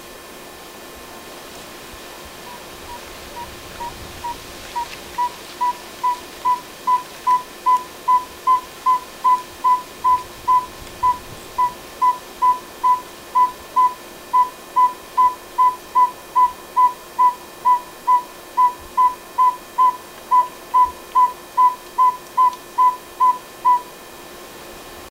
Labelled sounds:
Unspotted Saw-whet Owl (Aegolius ridgwayi)
- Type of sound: song